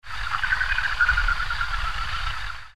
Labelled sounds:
Ringed Teal (Callonetta leucophrys)
- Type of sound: song
- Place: La Rinconada, Saladillo, Buenos Aires, Argentina
- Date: 2001-12-10